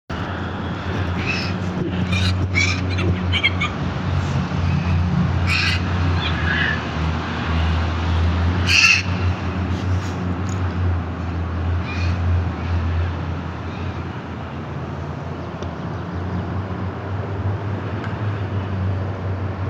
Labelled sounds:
Chestnut-fronted Macaw (Ara severus)
- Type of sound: flight call
- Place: Chacao (near Caracas), Chacao Municipality, Miranda, Venezuela
- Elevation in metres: 850
- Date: 2023-03-27 06:00